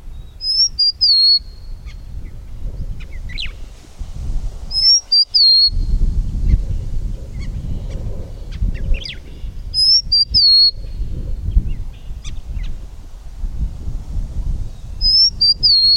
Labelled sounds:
Rufous-naped Lark (Mirafra africana)
- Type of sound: song